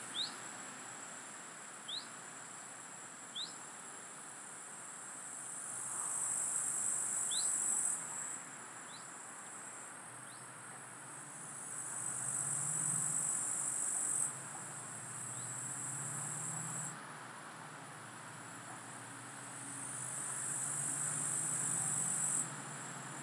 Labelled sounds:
Common Chiffchaff (Phylloscopus collybita)
- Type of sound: call